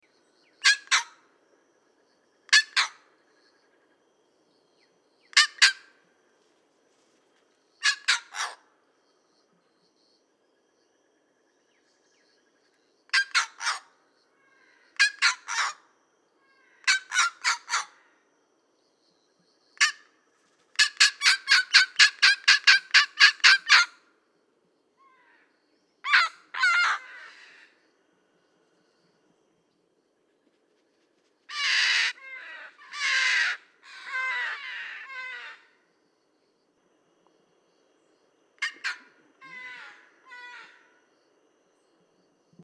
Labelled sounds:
Red-throated Caracara (Ibycter americanus)
- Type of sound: call
- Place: Cristalino Jungle Lodge, MT, Brazil
- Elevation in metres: 250
- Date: 2009-10-01 16:00